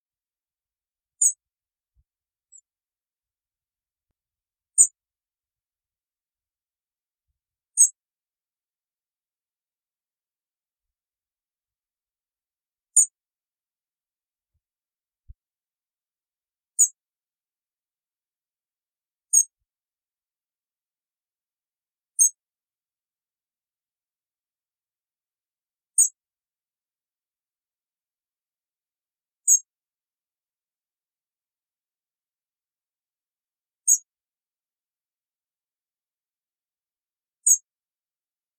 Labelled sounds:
European Robin (Erithacus rubecula)
- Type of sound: call
- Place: Buros, Pyrénées-Atlantiques, Aquitaine, France
- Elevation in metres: 220
- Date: 2012-10-02 10:30
- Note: call of Erithacus rubecula very often heard in September-October, 2012